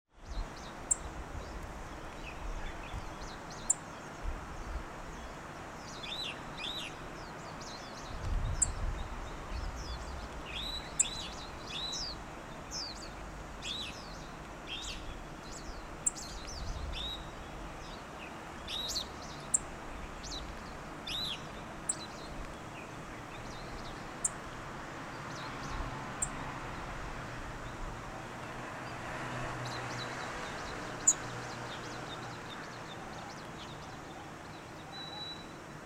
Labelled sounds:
Yellow Bunting (Emberiza sulphurata)
- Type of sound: call
- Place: National Taiwan University (near Daan District), Taipei City, Taiwan
- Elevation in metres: 10
- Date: 2014-04-27 07:12
- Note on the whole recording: The loudest background species is a pet parrot with species unknown. Note there were 2 distinct notes in this records, with the ones at 0:31, 0:43, 0:51, 0:58 probably the calls that were heard in flight calls (as in XC176312, same individual of this record)